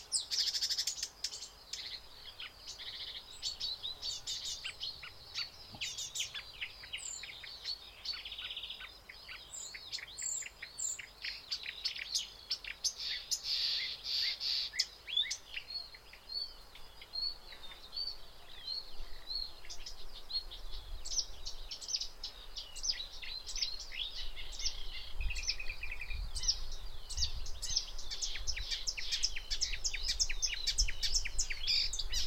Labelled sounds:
Marsh Warbler (Acrocephalus palustris)
- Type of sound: song